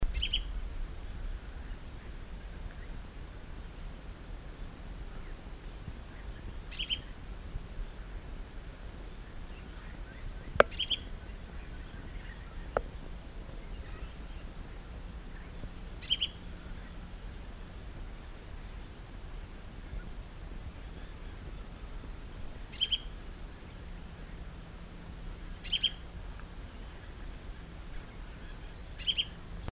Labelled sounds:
Yellow-throated Euphonia (Euphonia hirundinacea)
- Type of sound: call
- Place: Rancho Cielito, Tamaulipas, Mexico
- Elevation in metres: 140
- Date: 1989-08-11